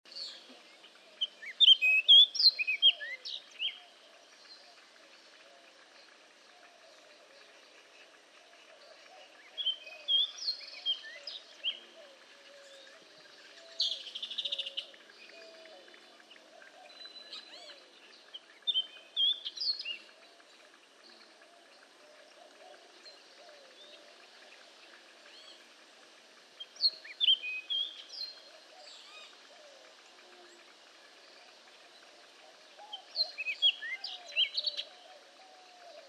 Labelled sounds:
Orchard Oriole (Icterus spurius)
- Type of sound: song
- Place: Los Hornos, Cajeme, Sonora, Mexico
- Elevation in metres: 40
- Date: 2018-05-08 18:29